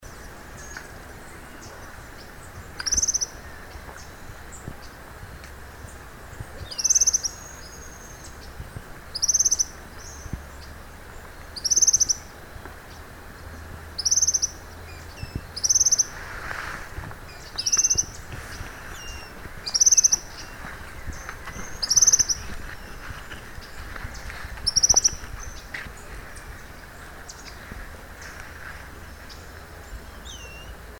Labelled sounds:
Tropical Kingbird (Tyrannus melancholicus)
- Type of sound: song
- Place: Moniquirá, Moniquirá, Boyacá, Colombia
- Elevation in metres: 1700
- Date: 2016-11-25 06:24